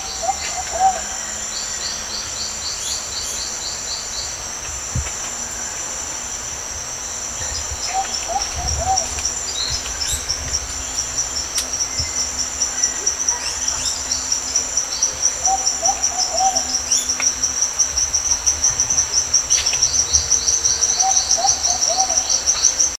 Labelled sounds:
Short-billed Pigeon (Patagioenas nigrirostris)
- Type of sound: song